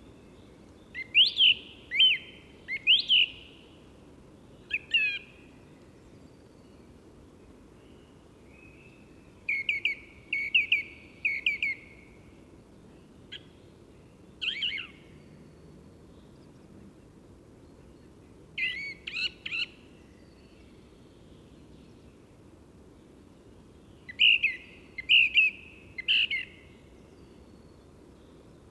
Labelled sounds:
Song Thrush (Turdus philomelos)
- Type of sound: song